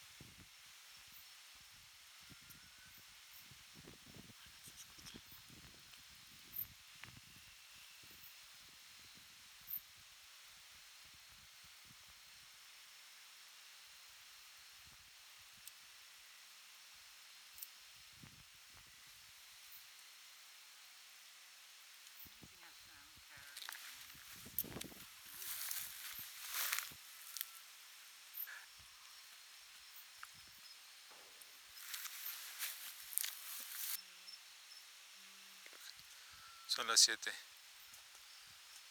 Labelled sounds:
Thicket Tinamou (Crypturellus cinnamomeus)
- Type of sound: song